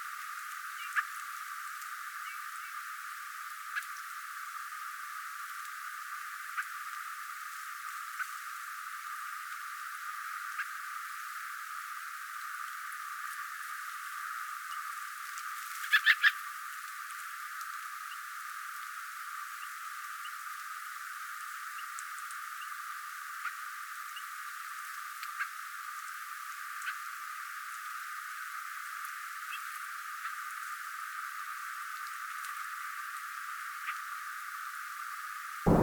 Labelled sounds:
Fieldfare (Turdus pilaris)
- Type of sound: call